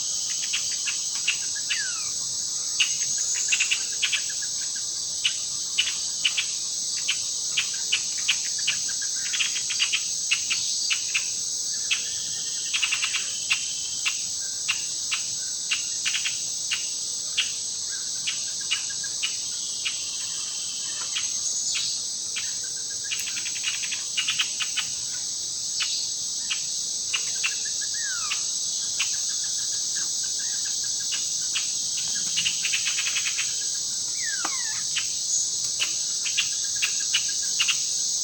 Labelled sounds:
Fasciated Antshrike (Cymbilaimus lineatus)